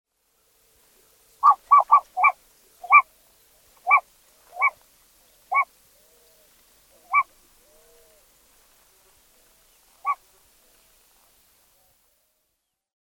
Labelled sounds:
Bare-faced Ibis (Phimosus infuscatus)
- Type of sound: alarm call
- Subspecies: infuscatus
- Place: Entrada a La Victoria, Estancia El Potrero, Gualeguaychu, Entre Rios, Argentina
- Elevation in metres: 45